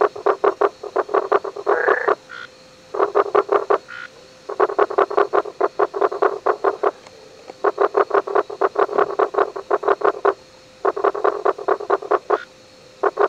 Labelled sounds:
Boana rosenbergi